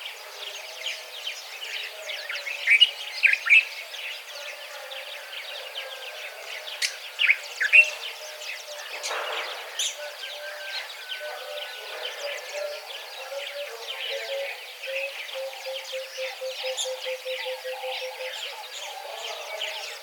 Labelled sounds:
Dark-capped Bulbul (Pycnonotus tricolor)
- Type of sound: flight call